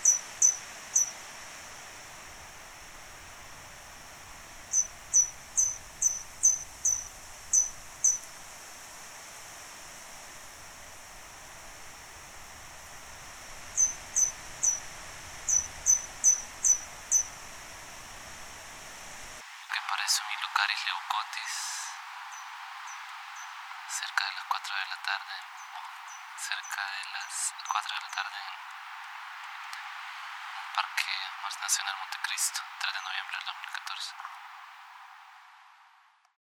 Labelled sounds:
White-eared Hummingbird (Basilinna leucotis)
- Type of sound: call
- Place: Parque Nacional Montecristo, El Salvador
- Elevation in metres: 1900
- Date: 2014-11-03 16:00